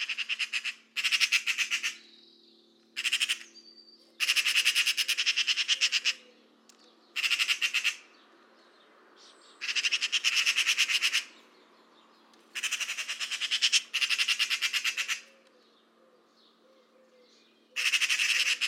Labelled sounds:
Eurasian Magpie (Pica pica)
- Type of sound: alarm call